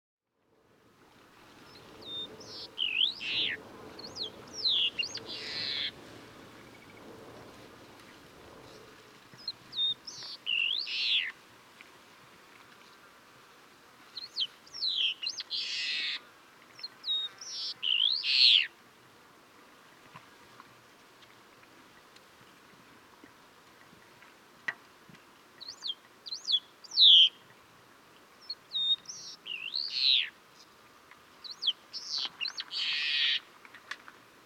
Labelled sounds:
Long-tailed Meadowlark (Leistes loyca)
- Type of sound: song
- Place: Pampa de Achala, Córdoba, Argentina
- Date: 2013-10-26 12:00